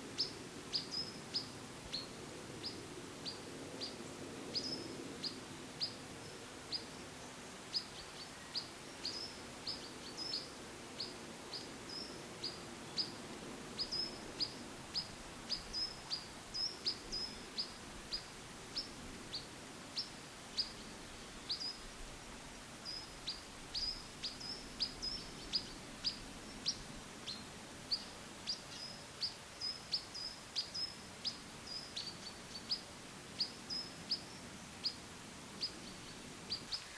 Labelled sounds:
European Pied Flycatcher (Ficedula hypoleuca)
- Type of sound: call